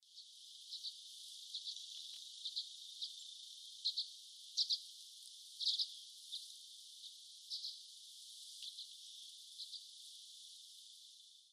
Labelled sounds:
Lesser Redpoll (Acanthis cabaret)
- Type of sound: flight call, migrating birds
- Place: Eriskircher Ried Friedrichshafen, Germany
- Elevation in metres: 400
- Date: 2014-11-02 14:00